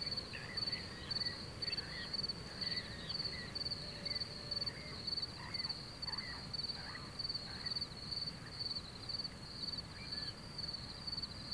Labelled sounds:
Little Ringed Plover (Charadrius dubius)
- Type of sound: song